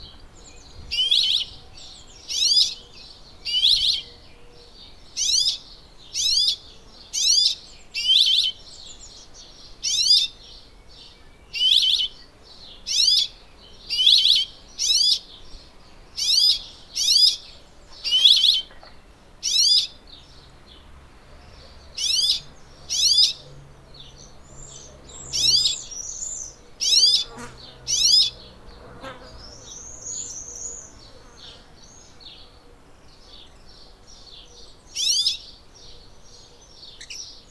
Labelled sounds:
Rock Sparrow (Petronia petronia)
- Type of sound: song
- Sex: male
- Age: adult
- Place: Arrondissement de Fontenay-le-Comte (near Benet), Vendée, Pays de la Loire, France
- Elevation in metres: 20
- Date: 2022-06-11 16:00